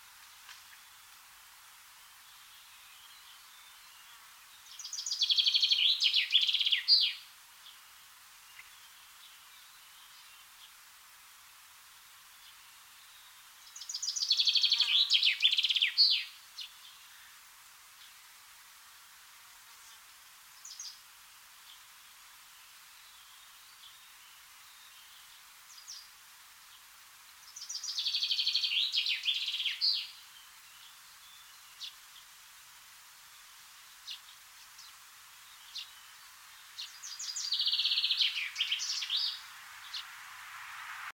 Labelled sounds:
Common Chaffinch (Fringilla coelebs)
- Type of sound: song